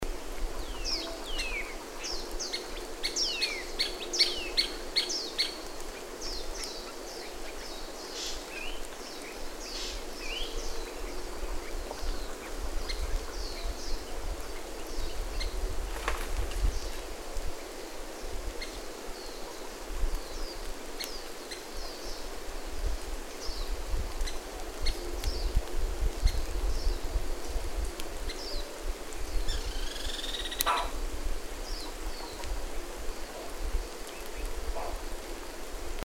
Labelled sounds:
Grey-capped Pygmy Woodpecker (Yungipicus canicapillus)
- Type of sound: call
- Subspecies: kaleensis
- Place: Shanshang District, Tainan City, Taiwan
- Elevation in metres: 40
- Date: 2014-12-02 08:18
- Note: Strong notes in the start and trilling call at around 0:29. The sudden bark given at 0:30 belongs to the Pallas's squirrel